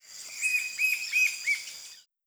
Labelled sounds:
Cream-colored Woodpecker (Celeus flavus)
- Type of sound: song
- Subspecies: flavus
- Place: Meerzorg, Meerzorg, Commewijne, Suriname
- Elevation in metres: 10
- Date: 2023-02-19 08:00